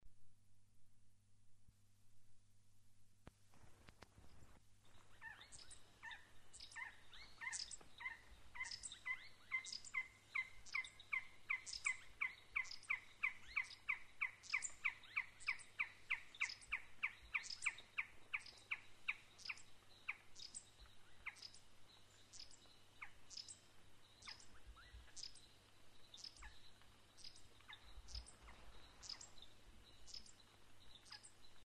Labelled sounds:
Rufous-vented Tapaculo (Scytalopus femoralis)
- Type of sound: Song
- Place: below Abra Patricia, San Martin, Peru
- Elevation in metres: 2100
- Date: 2006-05-31